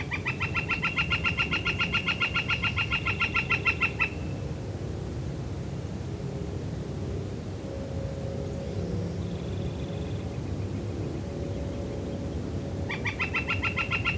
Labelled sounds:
Northern Flicker (Colaptes auratus)
- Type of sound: call